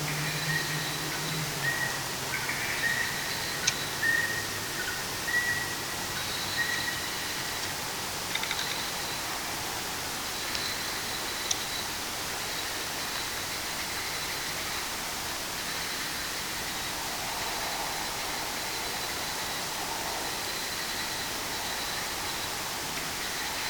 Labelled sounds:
Eurasian Pygmy Owl (Glaucidium passerinum)